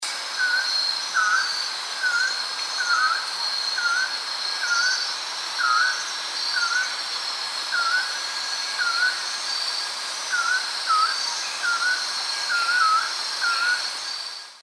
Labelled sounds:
Short-tailed Nighthawk (Lurocalis semitorquatus)
- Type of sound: song
- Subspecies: nattererii
- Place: Boa Nova, BA - wet forest, Brazil
- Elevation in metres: 825
- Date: 2001-11-07 17:51
- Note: Cleared area near humid forest